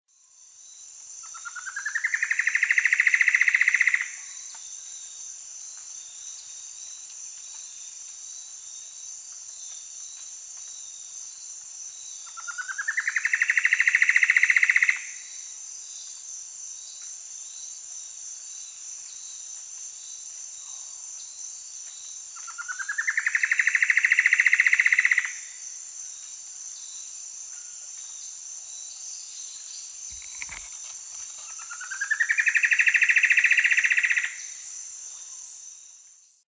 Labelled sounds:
Plumbeous Antbird (Myrmelastes hyperythrus)
- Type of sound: song
- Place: Sucumbíos: 'La Selva Jungle Lodge', n bank Río Napo, Ecuador
- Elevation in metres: 220